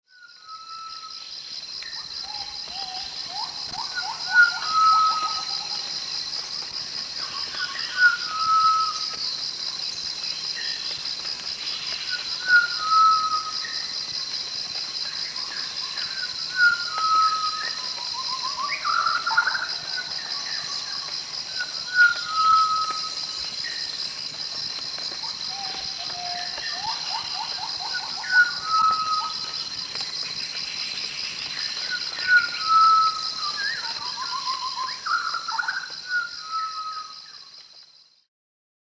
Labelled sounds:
Dark-throated Oriole (Oriolus xanthonotus)
- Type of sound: call
- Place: Danum Valley, Sabah, Borneo, Malaysia
- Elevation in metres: 240